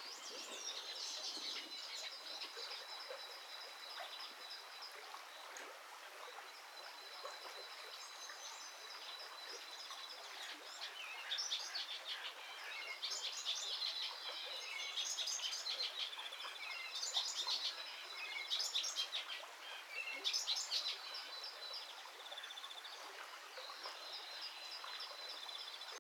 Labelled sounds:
Icterine Warbler (Hippolais icterina)
- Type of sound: song